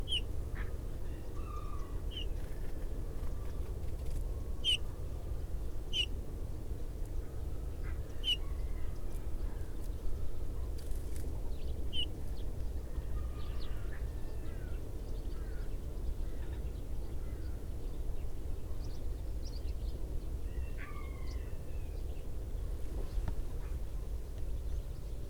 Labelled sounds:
Eurasian Bullfinch (Pyrrhula pyrrhula)
- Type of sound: call
- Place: Ryedale District (near West Heslerton), North Yorkshire, England, United Kingdom
- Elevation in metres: 170
- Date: 2017-10-30 07:58